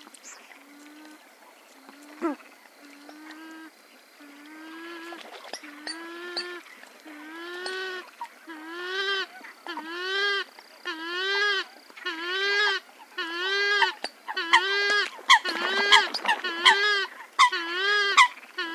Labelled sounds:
Western Swamphen (Porphyrio porphyrio)